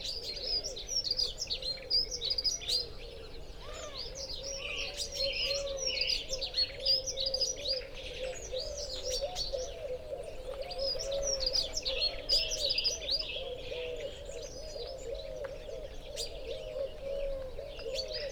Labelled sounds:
Dunnock (Prunella modularis)